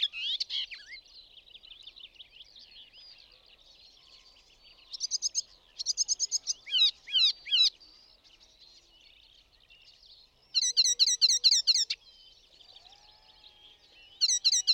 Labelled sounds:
Icterine Warbler (Hippolais icterina)
- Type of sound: song